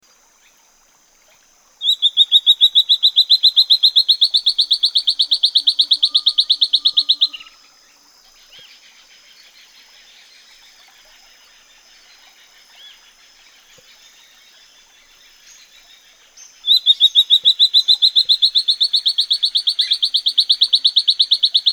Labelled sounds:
Silvered Antbird (Sclateria naevia)
- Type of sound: canto
- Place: Reserva do Seu Luis, Couto Magalhaes-TO, Tocantins, Brazil
- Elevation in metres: 170
- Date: 2016-03-07 18:05
- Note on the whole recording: habitat:Transição (amaz./cerr.) - Mata Ciliar; recorder:Sony PCM-M10; microphone:Sennheiser ME-066; volume setting:4.; weather:Nublado